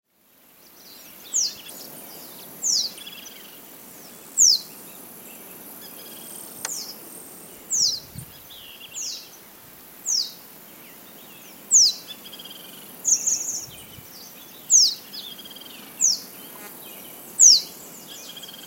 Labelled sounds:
Blue-and-white Swallow (Pygochelidon cyanoleuca)
- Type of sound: call, song
- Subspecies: cyanoleuca
- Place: ACM Riberas del Zamora, Limón Indanza, Morona Santiago, Ecuador
- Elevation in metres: 650
- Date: 2014-01-23 14:30